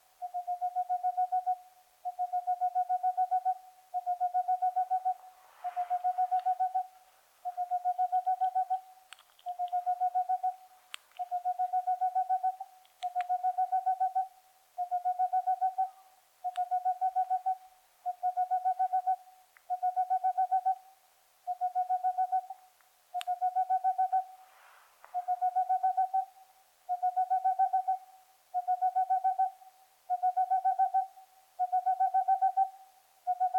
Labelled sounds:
Boreal Owl (Aegolius funereus)
- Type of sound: song
- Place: Stolowe Mts. NP, kłodzki, Województwo dolnośląskie, Poland
- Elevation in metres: 750
- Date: 2019-04-09 04:50